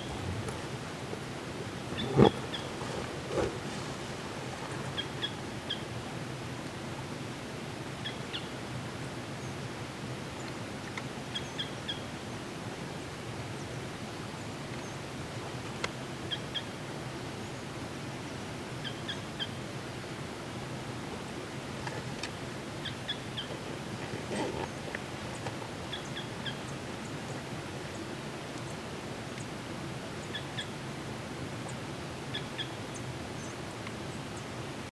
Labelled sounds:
Zimmer's Tapaculo (Scytalopus zimmeri)
- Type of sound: call